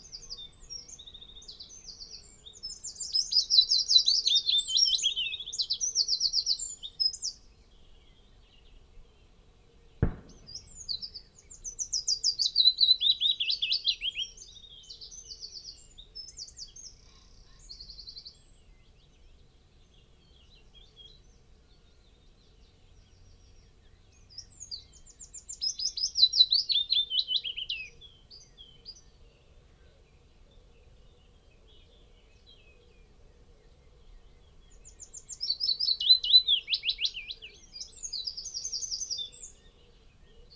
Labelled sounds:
Willow Warbler (Phylloscopus trochilus)
- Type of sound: song